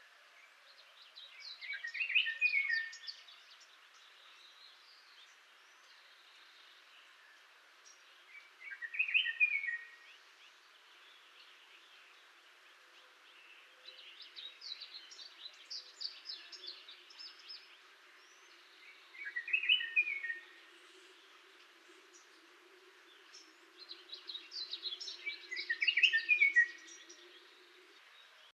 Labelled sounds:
Scott's Oriole (Icterus parisorum)
- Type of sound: song